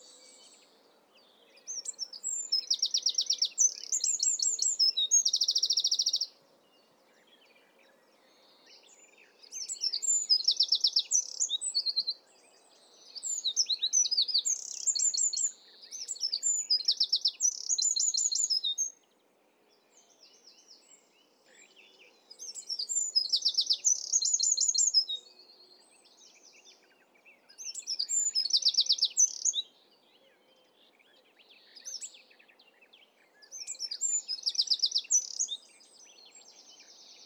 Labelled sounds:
Eurasian Wren (Troglodytes troglodytes)
- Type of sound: song
- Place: Basildon District (near Billericay), Essex, England, United Kingdom
- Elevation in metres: 60
- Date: 2015-06-06 06:30
- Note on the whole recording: Recorded at Queens Park Country Park, Billericay